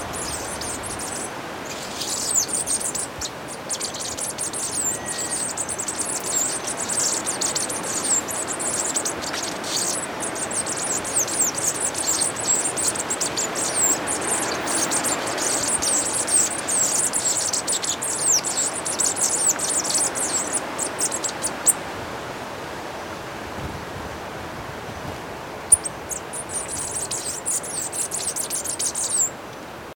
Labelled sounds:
Bananaquit (Coereba flaveola)
- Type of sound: song